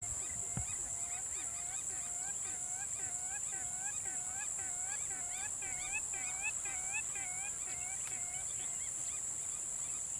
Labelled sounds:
Red-chested Flufftail (Sarothrura rufa)
- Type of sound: call
- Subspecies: bonapartii
- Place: Marais littoraux de Koba, Guinea
- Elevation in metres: 0
- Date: 2022-05-14 08:00
- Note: To my knowledge, first record of the species in Guinea. At least 5 individuals were heard in the only truly humid sector of the polder. Open marsh with dense vegetation